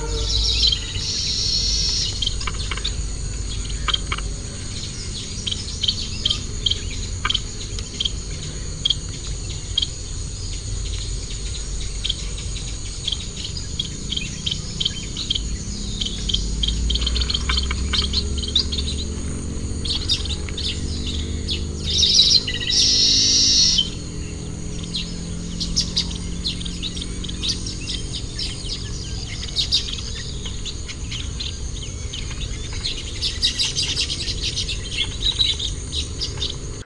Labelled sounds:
White-rumped Munia (Lonchura striata)
- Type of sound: call